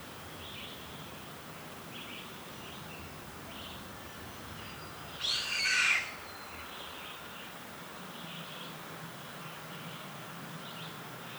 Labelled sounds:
Yellow-headed Caracara (Milvago chimachima)
- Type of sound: call